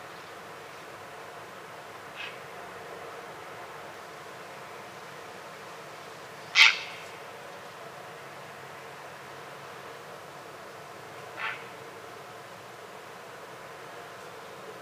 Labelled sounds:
Purple Heron (Ardea purpurea)
- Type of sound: nocturnal flight call
- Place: Montpellier, Hérault, Occitanie, France
- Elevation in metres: 40
- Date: 2023-04-20 23:21